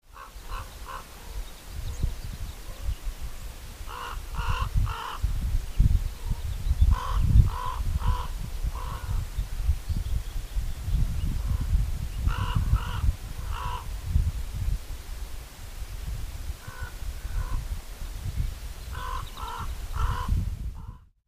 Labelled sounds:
Northern Raven (Corvus corax)
- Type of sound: call
- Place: Neals Lodges, Concan, TX, United States
- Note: The first sample is very Chihuahuan Raven-like